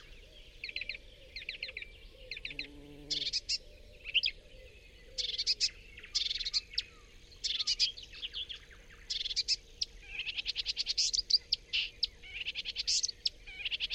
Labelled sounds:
Marsh Warbler (Acrocephalus palustris)
- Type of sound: song